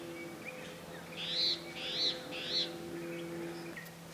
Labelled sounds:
Band-tailed Hornero (Furnarius figulus)
- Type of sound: call
- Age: adult
- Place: Condomínio Mansões do Araguaia - Nova Crixás, Goiás, Brazil
- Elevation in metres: 240
- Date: 2023-10-14 12:40
- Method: in the hand